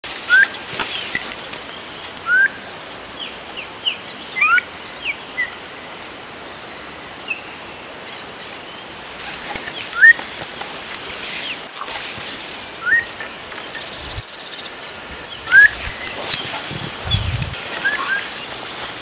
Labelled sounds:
Pied Plover (Hoploxypterus cayanus)
- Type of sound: alarm call
- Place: Santa Rita do Novo Destino, Goiás, Chácara Jayrson, Brazil
- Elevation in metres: 500
- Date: 2018-11-15 7:13